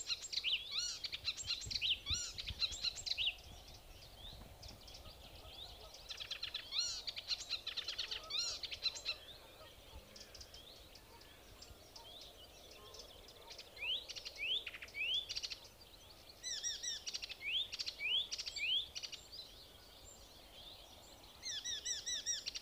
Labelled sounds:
Icterine Warbler (Hippolais icterina)
- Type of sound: song